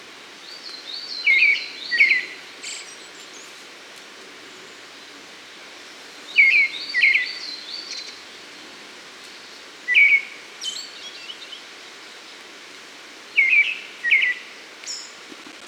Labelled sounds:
Eyebrowed Thrush (Turdus obscurus)
- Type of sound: song
- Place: Slyudyansky District, Buryatia, Russian Federation
- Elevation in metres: 500
- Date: 2019-06-20 04:00